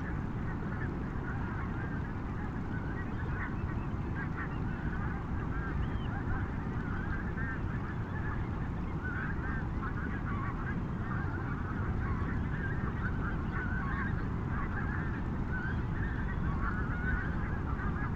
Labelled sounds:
Pink-footed Goose (Anser brachyrhynchus)